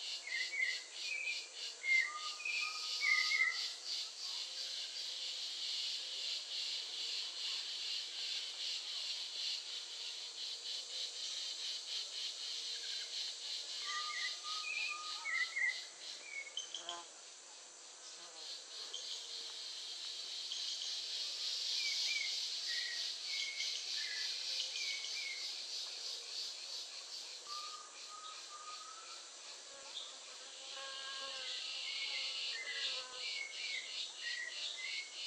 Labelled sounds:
Hauxwell's Thrush (Turdus hauxwelli)
- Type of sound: song